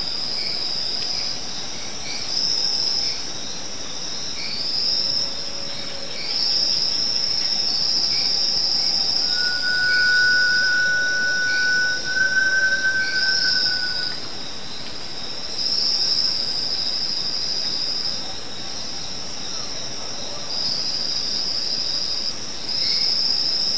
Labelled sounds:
Brazilian Tinamou (Crypturellus strigulosus)
- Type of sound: song